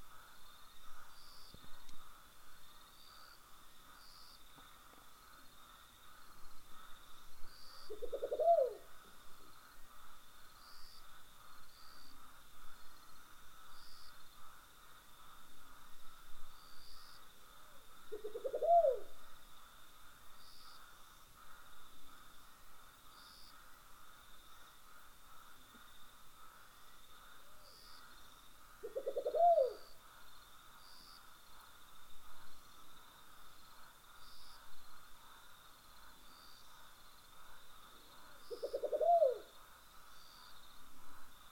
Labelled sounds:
Southern White-faced Owl (Ptilopsis granti)
- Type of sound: call